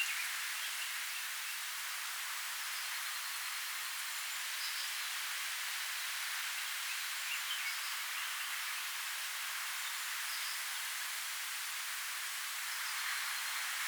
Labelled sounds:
Eurasian Blue Tit (Cyanistes caeruleus)
- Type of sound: song